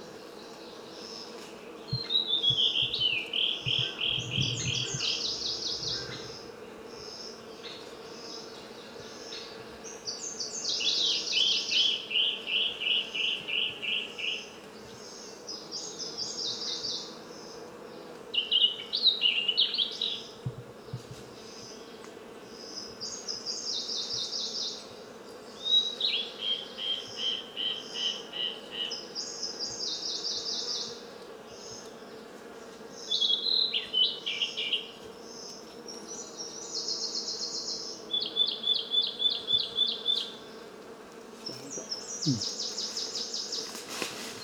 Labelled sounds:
Blue-and-white Flycatcher (Cyanoptila cyanomelana)
- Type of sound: song
- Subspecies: intermedia
- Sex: male
- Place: Baxianshan, Tianjin, Tianjin Shi, China
- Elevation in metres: 700
- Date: 2023-06-08 07:30
- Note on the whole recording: An individual with VERY similar vocalization to Zappey's Flycatcher. Photographed by Mo Xunqiang in the mean time